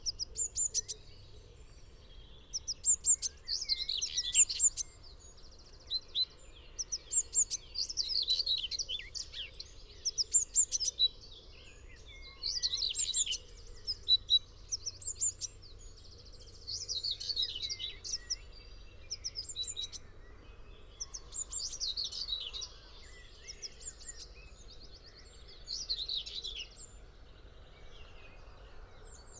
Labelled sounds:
Eurasian Blue Tit (Cyanistes caeruleus)
- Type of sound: call
- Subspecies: obscurus
- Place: Ryedale District, (near West Lutton), North Yorkshire, England, United Kingdom
- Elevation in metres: 100
- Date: 2019-05-01 06:53